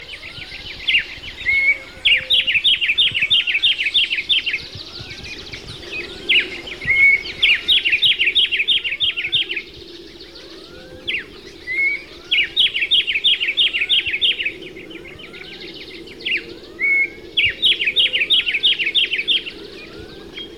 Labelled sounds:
Black-striped Sparrow (Arremonops conirostris)
- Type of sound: song
- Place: Canoabo area, Carabobo 200 -, Venezuela
- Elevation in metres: 300
- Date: 1996-07-22 07:30